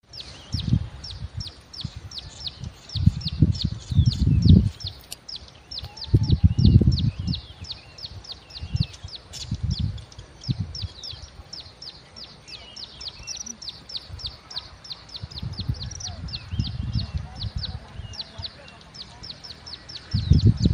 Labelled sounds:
Coastal Cisticola (Cisticola haematocephalus)
- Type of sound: call
- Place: Amani nature reserve, East Usambara, Tanga, Tanzania
- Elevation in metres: 900
- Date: 2022-11-14 13:43